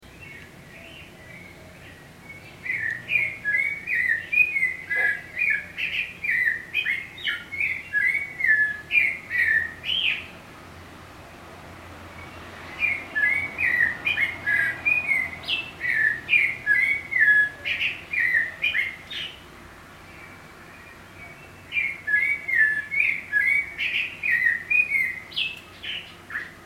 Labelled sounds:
Clay-colored Thrush (Turdus grayi)
- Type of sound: song
- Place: Mejicanos, San Salvador, San Salvador, El Salvador
- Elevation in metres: 750
- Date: 2014-04-24 05:30
- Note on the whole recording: Durante el mes de abril, es habitual escuchar al amanecer esta variante de canto de Turdus grayi